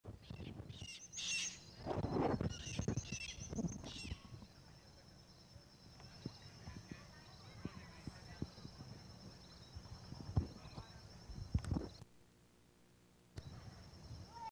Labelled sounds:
Yellow-headed Caracara (Milvago chimachima)
- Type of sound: song
- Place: Arbalaez (Cundinamarca), en la finca El Placer, Colombia
- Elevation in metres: 1950
- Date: 2005-11-17 08:45